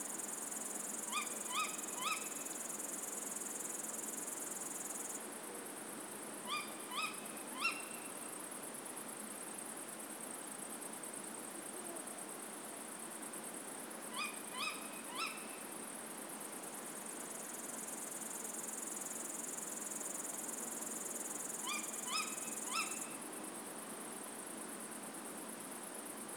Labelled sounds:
Tawny Owl (Strix aluco)
- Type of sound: call